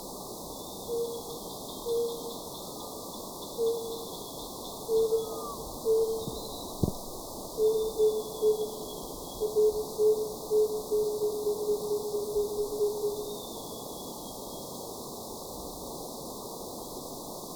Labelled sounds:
Tambourine Dove (Turtur tympanistria)
- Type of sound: call